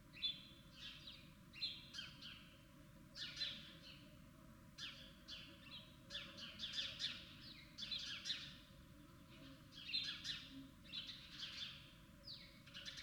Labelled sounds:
House Sparrow (Passer domesticus)